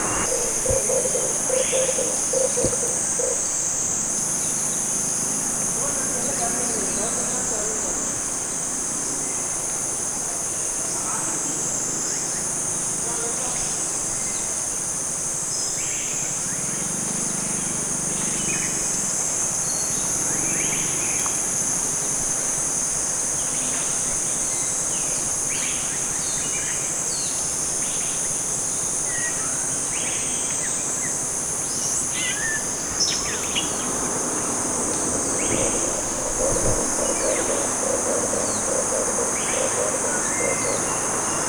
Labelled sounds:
Red Collared Dove (Streptopelia tranquebarica)
- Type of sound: song
- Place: Chidiya Tapu, half way along road, South Andaman, India
- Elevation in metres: 110
- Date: 2022-03-13 11:42